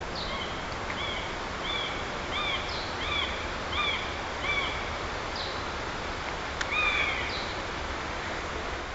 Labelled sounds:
Common Buzzard (Buteo buteo)
- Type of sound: call, song, call-song
- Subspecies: vulpinus
- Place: Cheboksary, Russian Federation
- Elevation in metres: 150
- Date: 2011-07-09